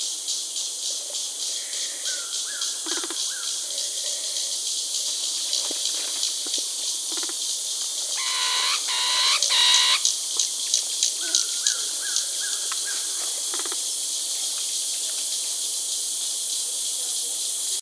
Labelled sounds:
Red-capped Coua (Coua ruficeps)
- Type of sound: call